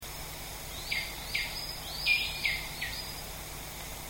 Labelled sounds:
Cinnamon-vented Piha (Lipaugus lanioides)
- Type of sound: song
- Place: Parque do Zizo, Sao Paulo State, Brazil
- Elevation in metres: 630
- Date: 2005-12-03 13:20